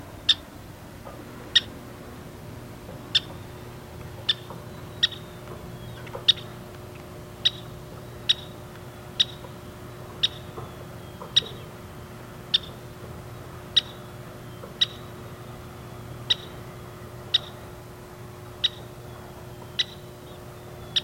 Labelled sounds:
Western Kingbird (Tyrannus verticalis)
- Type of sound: call
- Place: Ethridge, Toole County, Montana, United States
- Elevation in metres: 1100
- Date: 2017-07-04 17:20